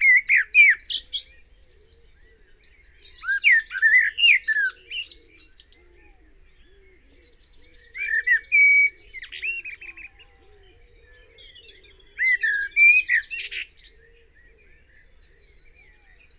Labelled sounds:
Common Blackbird (Turdus merula)
- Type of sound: song